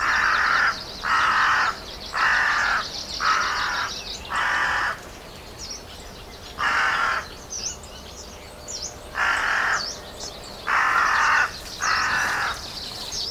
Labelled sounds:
Carrion Crow (Corvus corone)
- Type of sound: call